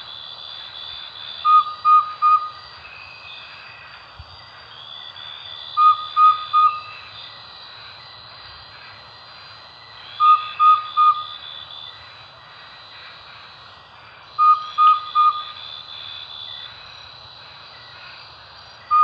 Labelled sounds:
East Brazilian Pygmy Owl (Glaucidium minutissimum)
- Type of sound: song